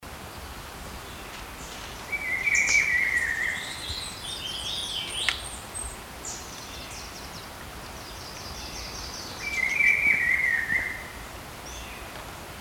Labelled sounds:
Black-billed Peppershrike (Cyclarhis nigrirostris)
- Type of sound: song
- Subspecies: nigrirostris
- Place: Napo: 'Cabañas San Isidro', 1-2 km SW Cosanga, Ecuador
- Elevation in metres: 2050
- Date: 2005-10-05 11:05